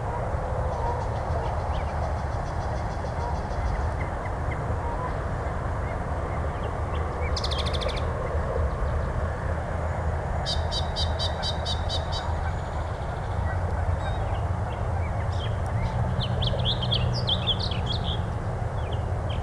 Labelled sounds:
Yellow-breasted Chat (Icteria virens)